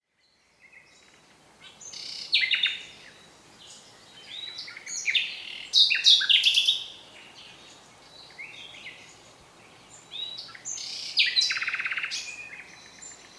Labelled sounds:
Common Nightingale (Luscinia megarhynchos)
- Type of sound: song
- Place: Tavolaccio, TE, Italy
- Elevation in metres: 170
- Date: 2017-06-08 19:30
- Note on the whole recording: Singing well hidden among bushes, few meters from the nest